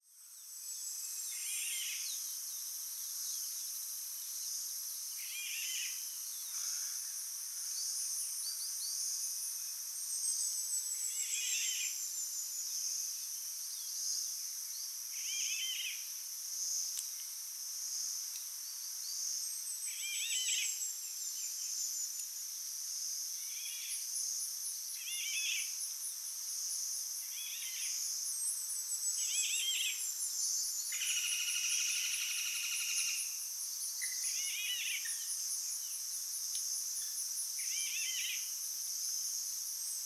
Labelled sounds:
Slender-billed Oriole (Oriolus tenuirostris)
- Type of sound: call
- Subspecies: tenuirostris
- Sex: male
- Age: adult
- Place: Chiang Dao Wildlife Sanctuary, Den Ya Khat substation, Chiang Dao District, Chiang Mai, Thailand
- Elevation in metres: 1100
- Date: 2022-04-12 12:30